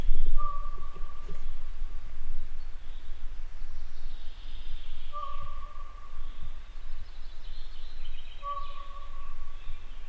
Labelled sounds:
Northern Raven (Corvus corax)
- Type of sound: call
- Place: Gmina Bukowsko, sanocki, Województwo podkarpackie, Poland
- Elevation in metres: 700
- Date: 2018-04-24 09:30
- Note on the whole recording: 2 birds near the nest, 1:12 - fly